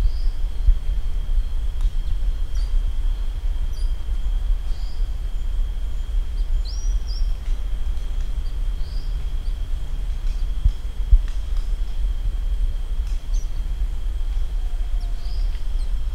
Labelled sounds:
Buff-throated Purpletuft (Iodopleura pipra)